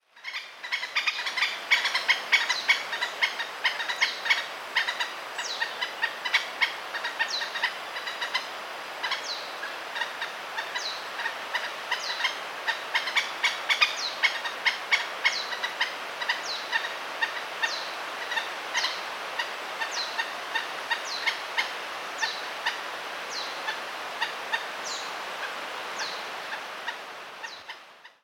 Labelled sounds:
Black-headed Woodpecker (Picus erythropygius)
- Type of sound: song
- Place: Sabsadao Station, Thablan National Park, Thailand
- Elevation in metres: 280
- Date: 2014-07-03 09:45
- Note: A group of three individuals moving through the dry forest